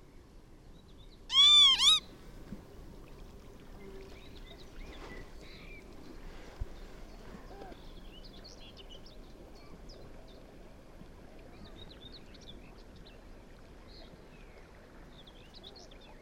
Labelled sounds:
Northern Lapwing (Vanellus vanellus)
- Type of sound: alarm call